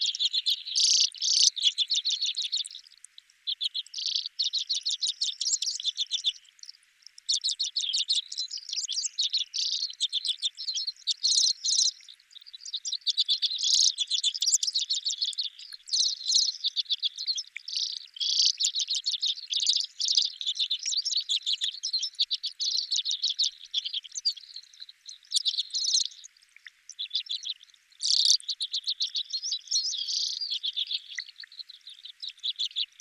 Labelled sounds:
Common Redpoll (Acanthis flammea)